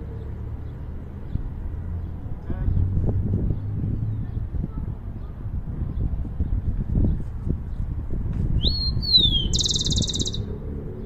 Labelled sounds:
Rufous-collared Sparrow (Zonotrichia capensis)
- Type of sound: song